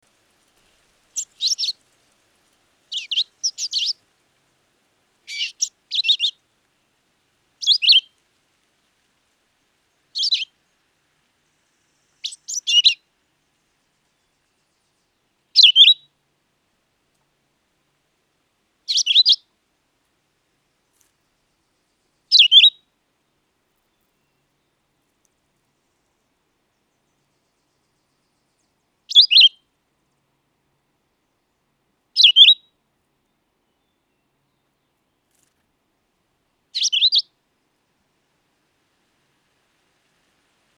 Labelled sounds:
Philadelphia Vireo (Vireo philadelphicus)
- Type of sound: song
- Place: Pipeline Mainline Road, Fort Nelson, British Columbia, Canada
- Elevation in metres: 300
- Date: 2014-06-01 15:00
- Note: song the same bird as in XC189432, in response to playback